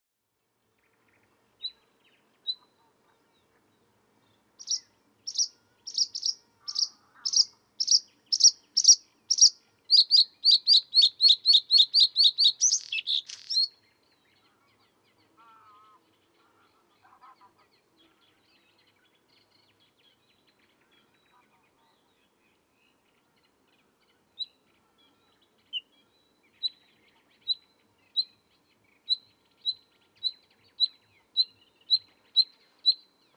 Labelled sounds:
Bluethroat (Luscinia svecica)
- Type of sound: song
- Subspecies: cyanecula
- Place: Norra Hyn, Forshaga Värmlands län, Sweden
- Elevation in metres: 50
- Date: 2019-06-23 23:07